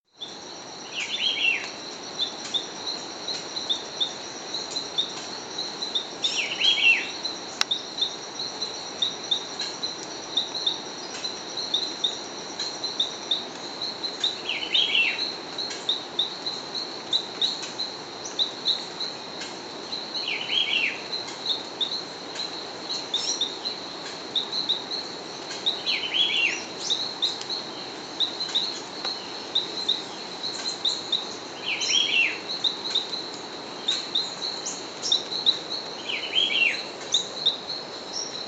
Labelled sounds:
Rufous-browed Peppershrike (Cyclarhis gujanensis)
- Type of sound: song
- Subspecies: parva
- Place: Santa María, Boyacá, Colombia
- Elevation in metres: 800
- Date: 2016-04-26 11:30